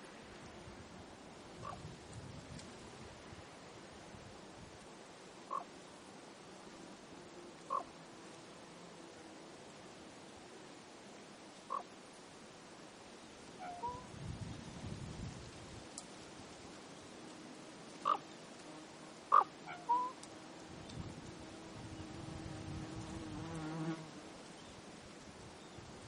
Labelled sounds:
Northern Raven (Corvus corax)
- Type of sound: call